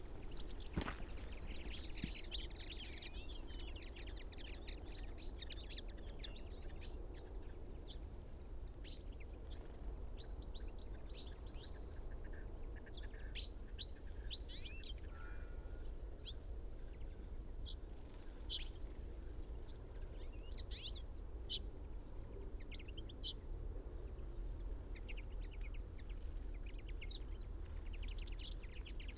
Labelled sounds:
European Goldfinch (Carduelis carduelis)
- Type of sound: call, flight call
- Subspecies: carduelis
- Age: adult
- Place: Ryedale Disrict, (near Helperthorpe), North Yorkshire, England, United Kingdom
- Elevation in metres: 80
- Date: 2020-09-21 07:41